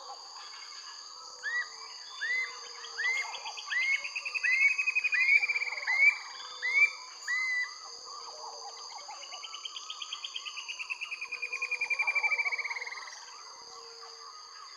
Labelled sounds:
Straight-billed Woodcreeper (Dendroplex picus)
- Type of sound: song